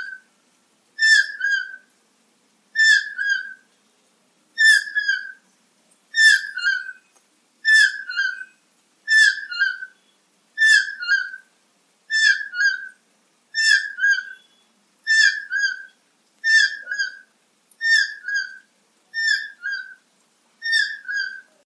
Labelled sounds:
Stork-billed Kingfisher (Pelargopsis capensis)
- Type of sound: duet